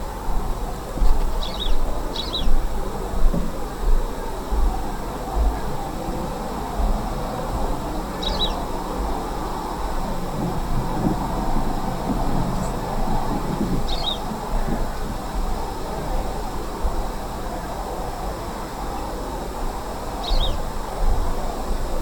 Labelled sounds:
Grey Honeyeater (Conopophila whitei)
- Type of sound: call
- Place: Alice Springs Desert Park, Northern Territory, Australia
- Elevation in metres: 600
- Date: 2022-10-13 10:00